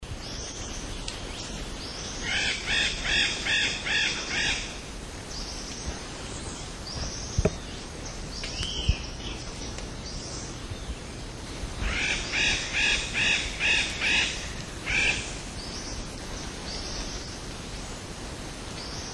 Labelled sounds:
Red-shouldered Macaw (Diopsittaca nobilis)
- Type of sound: call
- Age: adult
- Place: Fazenda Lamarão, Pilar, Alagoas, Brazil
- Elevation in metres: 80
- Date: 2009-08-02 09:00